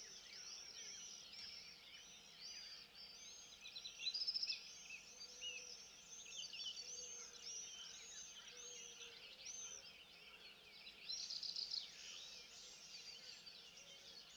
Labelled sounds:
Common Swift (Apus apus)
- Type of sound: flight call